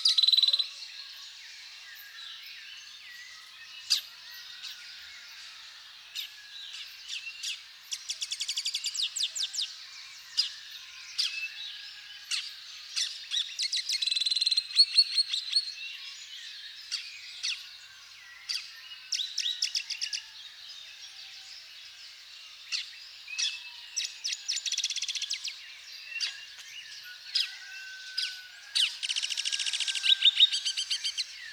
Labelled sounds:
White-throated Towhee (Melozone albicollis)
- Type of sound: dawn song